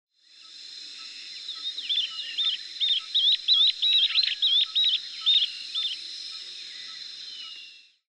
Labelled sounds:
Swallow-tailed Bee-eater (Merops hirundineus)
- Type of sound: song
- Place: North of Chiengi, Luapula province, Zambia
- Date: 2016-09-19 09:00